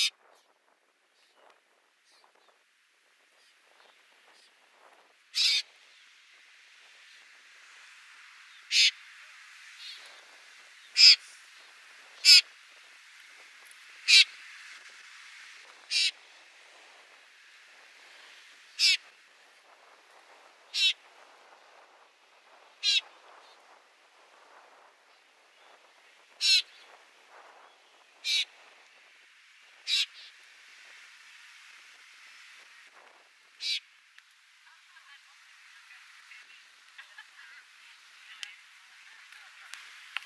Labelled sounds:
Espanola Mockingbird (Mimus macdonaldi)
- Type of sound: begging call